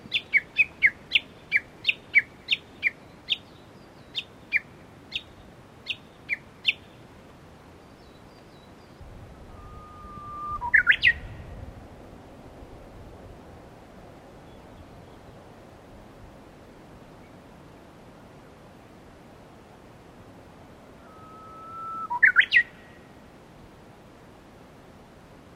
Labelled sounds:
Japanese Bush Warbler (Horornis diphone)
- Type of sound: song